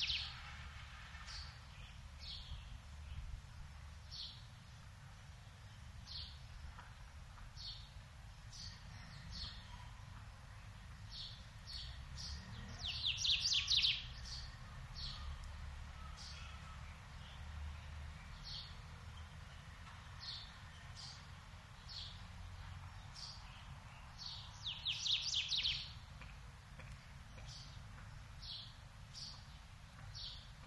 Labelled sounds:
House Bunting (Emberiza sahari)
- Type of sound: song